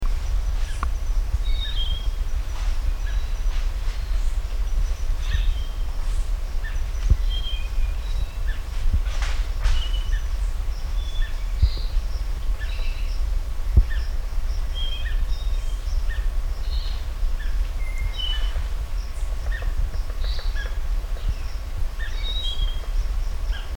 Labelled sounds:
Speckled Nightingale-Thrush (Catharus maculatus)
- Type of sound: song
- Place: Manabi, Ecuador
- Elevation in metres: 700
- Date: 2005-05-28 14:00